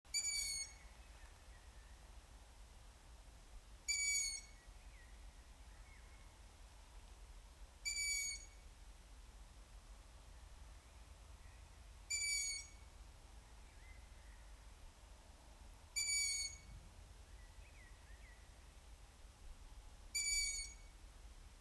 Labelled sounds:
Long-eared Owl (Asio otus)
- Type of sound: begging call
- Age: juvenile
- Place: Kårsta kyrka (near Kårstaby), Vallentuna Municipality, Stockholms län, Sweden
- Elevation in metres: 30
- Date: 2020-05-11 21:30